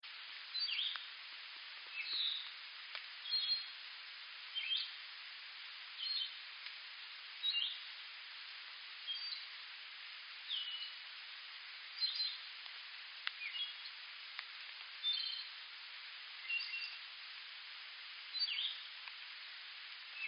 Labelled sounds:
Andean Solitaire (Myadestes ralloides)
- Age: adult
- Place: Vereda La Linea, Apia, Risaralda, Colombia
- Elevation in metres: 2100
- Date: 2021-04-01 06:30